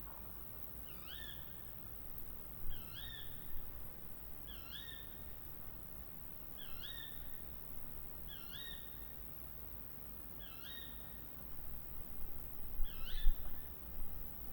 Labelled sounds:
Tawny Owl (Strix aluco)
- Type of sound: call
- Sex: female
- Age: adult
- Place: Espirat, Puy-de-Dôme, Auvergne-Rhône-Alpes, France
- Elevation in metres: 340
- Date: 2019-08-30 00:00